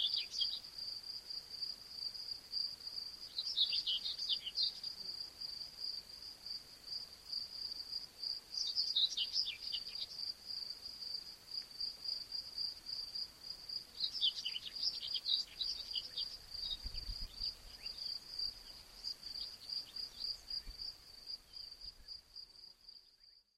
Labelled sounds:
Common Whitethroat (Curruca communis)
- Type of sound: song